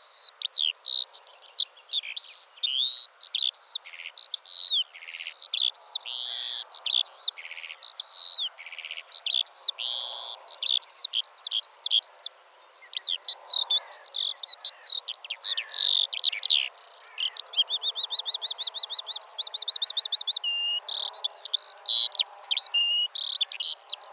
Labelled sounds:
Eurasian Skylark (Alauda arvensis)
- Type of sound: song